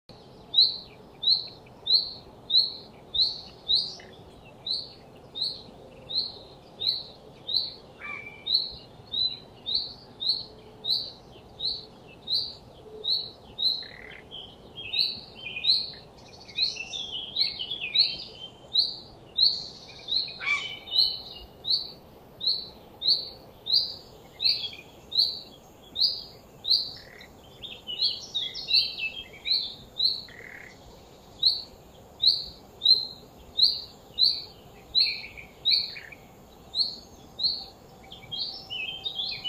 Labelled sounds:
Common Nightingale (Luscinia megarhynchos)
- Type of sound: alarm call, call
- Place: Dahme-Spreewald (near Heidesee), Brandenburg, Germany
- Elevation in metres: 40
- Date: 2019-06-18 06:10